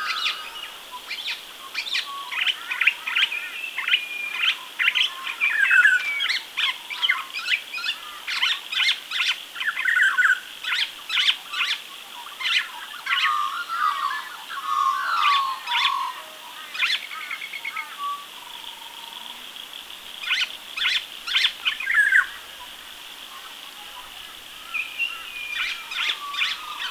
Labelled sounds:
Olive-backed Oriole (Oriolus sagittatus)